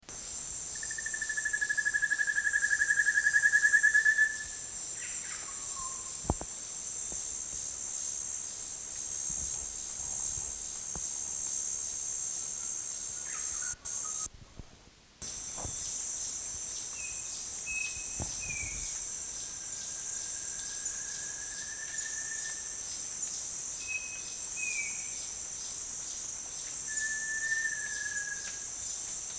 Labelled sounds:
Black-headed Antthrush (Formicarius nigricapillus)
- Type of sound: song
- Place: Colombia Departamento de Choco; Parque Nacional Natural Ensenada de Utria, Colombia